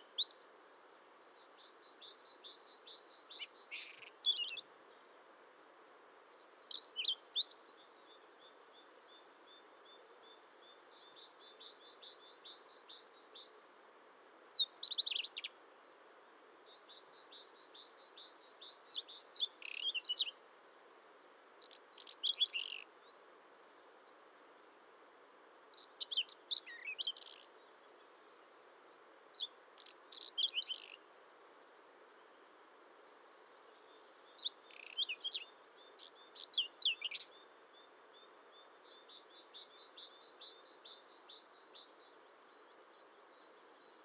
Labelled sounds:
Whinchat (Saxicola rubetra)
- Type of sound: song